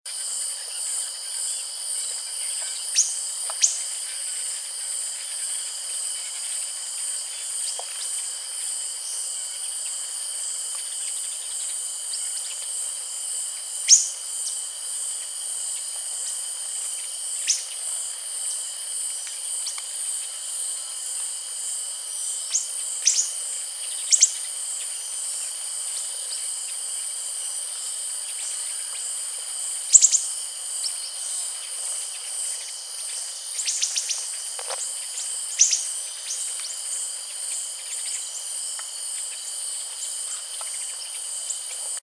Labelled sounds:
Sumatran Bulbul (Ixos sumatranus)
- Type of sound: call
- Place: Beutong, Kabupaten Nagan Raya, Aceh, Indonesia
- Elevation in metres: 1400
- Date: 2018-07-11 08:30